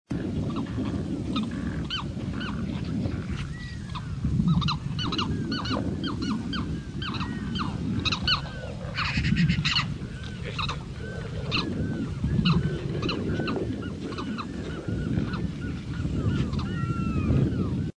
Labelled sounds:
Limpkin (Aramus guarauna)
- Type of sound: call, song
- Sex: female, male
- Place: Estancia S. Juan Poriahu, Corrientes -27.42, -57.11, Argentina
- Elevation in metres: 70
- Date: 1998-05-24 11:00
- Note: Calls or songs of several limpkins in dense aquatic vegetation. The limpkin was one of the most frequent birds at the estancia. Also calls of one adult male Snail Kite, both species feed on the same snail